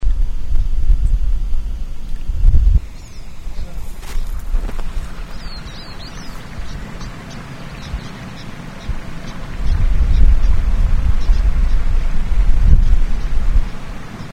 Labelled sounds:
Andean Siskin (Spinus spinescens)
- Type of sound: song
- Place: Parque Natural Sumapaz, Laguna de Chisaca, Colombia
- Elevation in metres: 3800
- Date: 2011-08-15 08:00